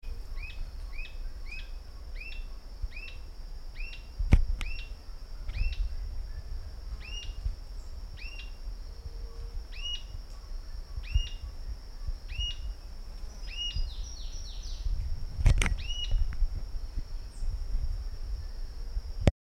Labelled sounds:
Rufous-tailed Jacamar (Galbula ruficauda)
- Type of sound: call
- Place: Diorama, Goiás, Brazil
- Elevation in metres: 500
- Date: 2015-06-12 09:20
- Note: Near the ranch in AGROTEC